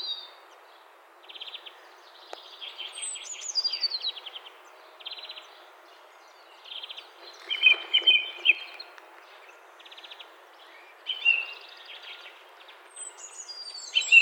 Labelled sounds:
Song Thrush (Turdus philomelos)
- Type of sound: song